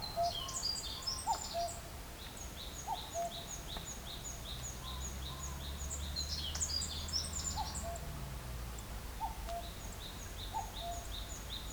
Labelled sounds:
Black-faced Bunting (Emberiza spodocephala)
- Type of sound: song